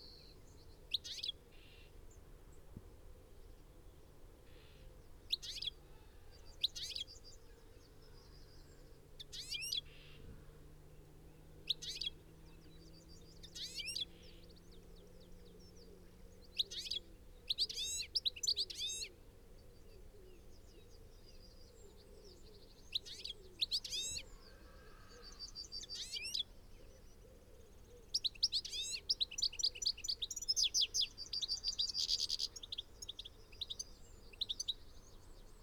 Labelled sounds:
European Goldfinch (Carduelis carduelis)